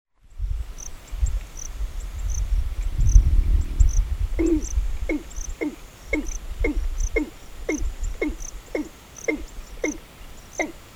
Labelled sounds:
Watercock (Gallicrex cinerea)
- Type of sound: song
- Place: Changbin, Changbin Township, Taitung County, Taiwan
- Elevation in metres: 100
- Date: 2009-05-12 16:10
- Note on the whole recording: note the low drumming sound at 0:03